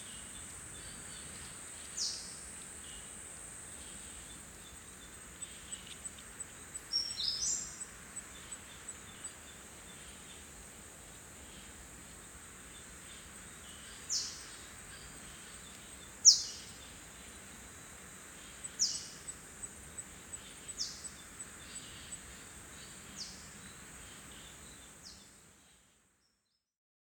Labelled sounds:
Mistletoebird (Dicaeum hirundinaceum)